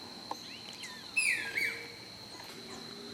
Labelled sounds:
Buff-throated Woodcreeper (Xiphorhynchus guttatus)
- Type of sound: call
- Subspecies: guttatoides
- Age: adult
- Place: Caturaí-Goiás Rio dos peixes, Brazil
- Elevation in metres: 700
- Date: 2023-05-09 7:59
- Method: in the hand